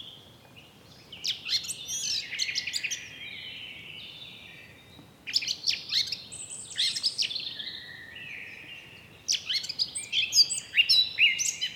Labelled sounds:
Eurasian Blackcap (Sylvia atricapilla)
- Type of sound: song